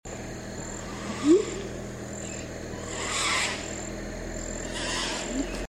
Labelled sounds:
Purple-bellied Lory (Lorius hypoinochrous)
- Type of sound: flight call
- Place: West New Britain Province, Papua New Guinea
- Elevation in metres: 20
- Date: 2012-08-08 07:30
- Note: Two birds flying over at Garu